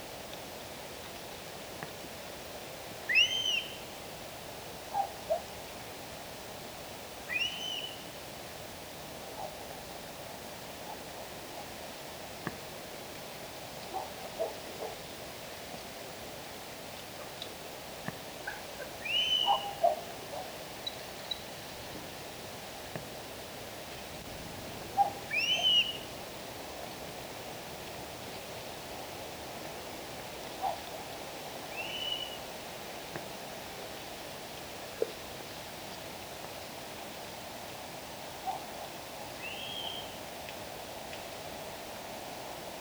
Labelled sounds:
Eurasian Stone-curlew (Burhinus oedicnemus)